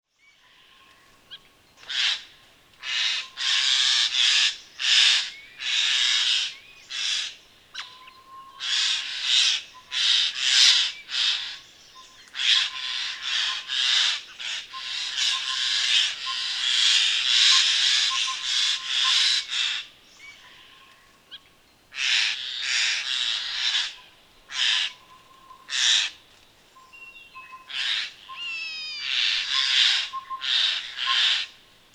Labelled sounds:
Black-headed Jay (Garrulus lanceolatus)